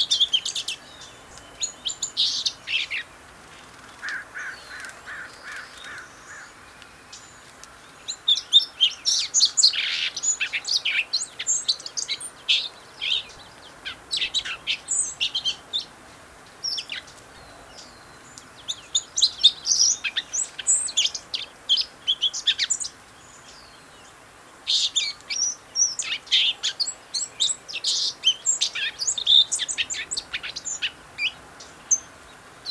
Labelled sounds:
Song Sparrow (Melospiza melodia)
- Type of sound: song